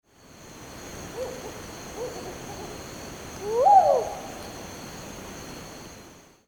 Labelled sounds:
African Wood Owl (Strix woodfordii)
- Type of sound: song
- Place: Blue Maria, Gorongosa, Sofala, Mozambique
- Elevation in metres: 80
- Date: 2015-12-10 23:00